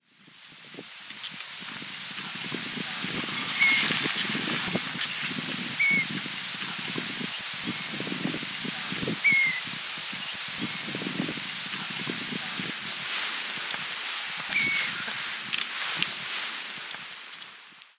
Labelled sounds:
Eurasian Dotterel (Charadrius morinellus)
- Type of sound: call
- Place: Erbezzo, Lessinia, Verona, Veneto, Italy
- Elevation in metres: 1600
- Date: 2016-09-04 12:30